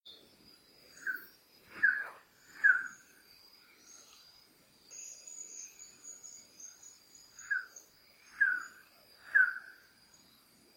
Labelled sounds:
Malabar Trogon (Harpactes fasciatus)
- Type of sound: call
- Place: Agumbe, Shimoga, Karnataka, India
- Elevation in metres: 650
- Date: 2015-01-09 08:30